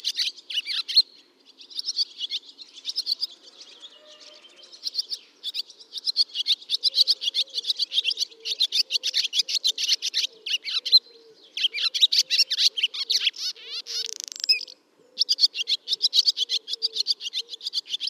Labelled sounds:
Barn Swallow (Hirundo rustica)
- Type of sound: song